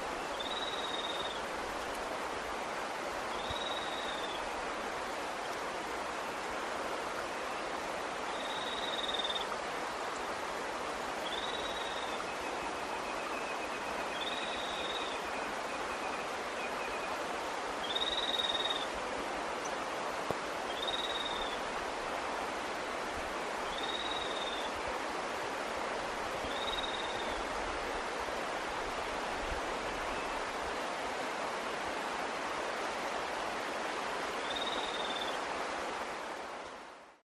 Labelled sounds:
Spillmann's Tapaculo (Scytalopus spillmanni)
- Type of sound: song